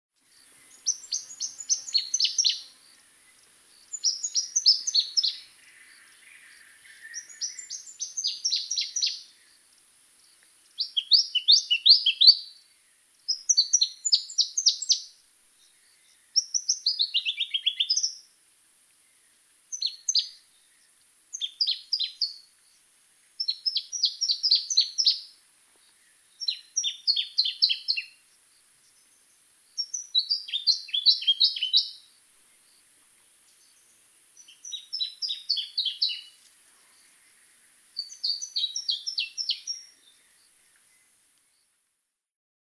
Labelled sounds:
Brown Woodland Warbler (Phylloscopus umbrovirens)
- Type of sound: song
- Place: Arusha National Park, Arusha, Tanzania
- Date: 2019-11-08 08:30